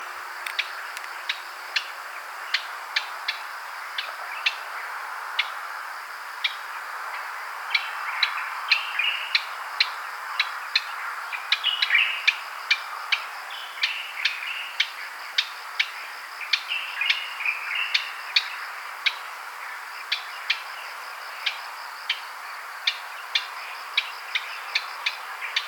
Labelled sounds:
Radde's Warbler (Phylloscopus schwarzi)
- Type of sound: call
- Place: Hainan Sheng, China
- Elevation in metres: 30
- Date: 2018-12-05 07:00
- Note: Calls of a warbler, dark with bright clear over-eye stripe, calling persistantly from a thicket at the edge of a clearing in non-native eucalypt forest in the lowlands of Hainan. Originally identified as Pale-footed Bush Warbler, but Radde's actually fits better and is more likely at this location